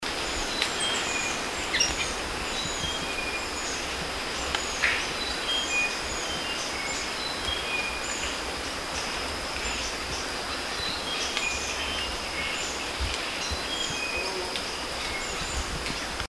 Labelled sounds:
Brown-throated Wattle-eye (Platysteira cyanea)
- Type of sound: call, song
- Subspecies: cyanea
- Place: Mount Cameroon, Cameroon
- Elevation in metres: 1100
- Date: 2012-03-27
- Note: A pair of close birds calling while another two sing in the distance, moving through mid story vine tangle